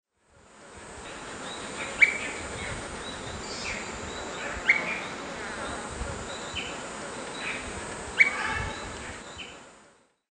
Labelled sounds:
Brown-crested Flycatcher (Myiarchus tyrannulus)
- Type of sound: call
- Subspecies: tyrannulus
- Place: Amazonas: near Balsas, Peru
- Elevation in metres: 1600